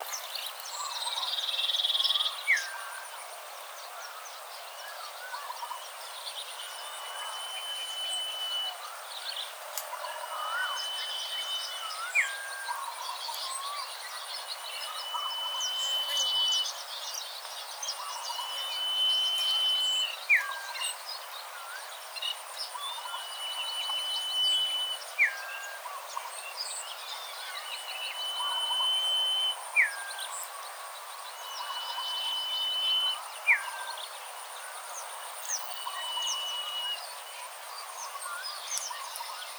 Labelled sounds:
Common Iora (Aegithina tiphia)
- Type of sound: song
- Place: Thap Yao (near Bangkok), Lat Krabang, Krung Thep Maha Nakhon, Thailand
- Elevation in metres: 0
- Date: 2024-02-24 09:10